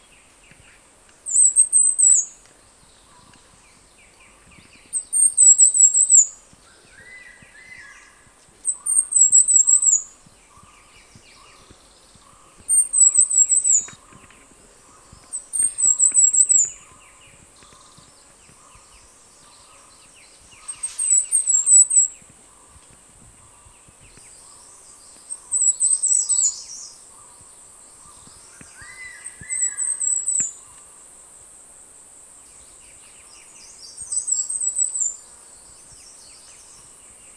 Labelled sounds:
Chestnut-crowned Warbler (Phylloscopus castaniceps)
- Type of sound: song
- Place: Jeep track 2km NE of Sun Ju, Doi Lang, Thailand
- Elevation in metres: 2100
- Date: 2014-02-27 11:30
- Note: Evergreen forest on western ridge on Burmese border at 2000m